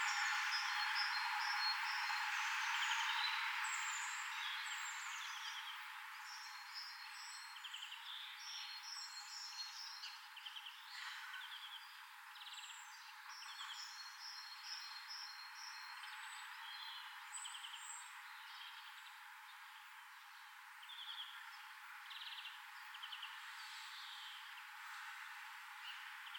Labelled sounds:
Great Tit (Parus major)
- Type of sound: call